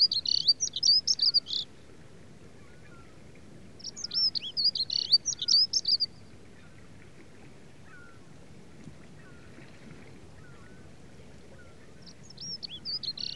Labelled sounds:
Dunnock (Prunella modularis)
- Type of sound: song